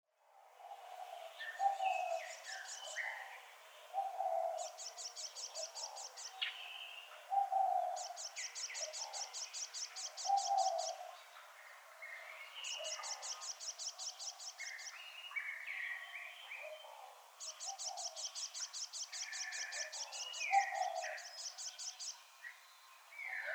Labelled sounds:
Japanese Tit (Parus minor)
- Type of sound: song
- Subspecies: minor
- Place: Tianlin Community, Shanghai, China
- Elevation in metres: 10
- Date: 2022-03-27 06:30